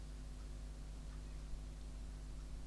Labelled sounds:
Little Bittern (Ixobrychus minutus)
- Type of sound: flight call, nocturnal flight call
- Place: Looze, Yonne, Bourgogne-Franche-Comté, France
- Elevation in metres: 130
- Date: 2021-08-23 00:45